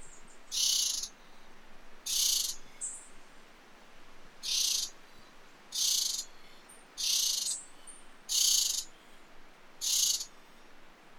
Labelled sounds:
Orange-billed Nightingale-Thrush (Catharus aurantiirostris)
- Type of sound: alarm call